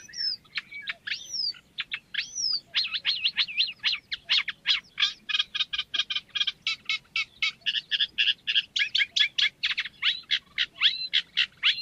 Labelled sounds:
Eurasian Reed Warbler (Acrocephalus scirpaceus)
- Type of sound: song